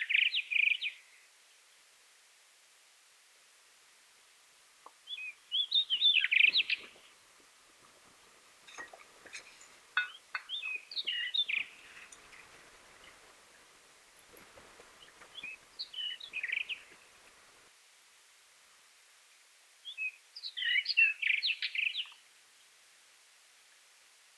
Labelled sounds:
White-crowned Wheatear (Oenanthe leucopyga)
- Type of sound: song